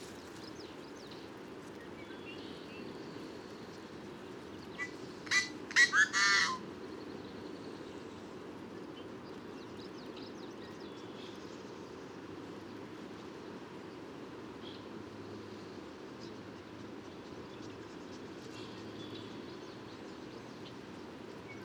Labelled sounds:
Yellow-headed Blackbird (Xanthocephalus xanthocephalus)